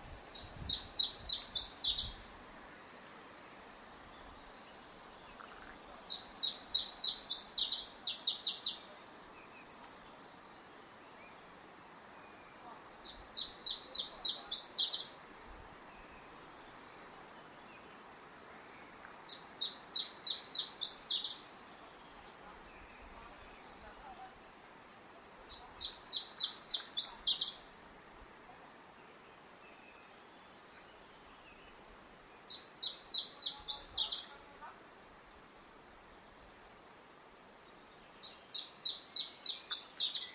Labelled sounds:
Iberian Chiffchaff (Phylloscopus ibericus)
- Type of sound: song